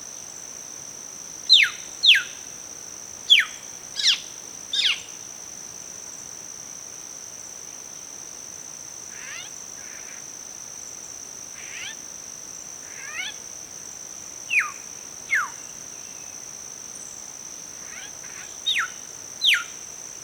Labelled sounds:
Sri Lanka Hill Myna (Gracula ptilogenys)
- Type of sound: song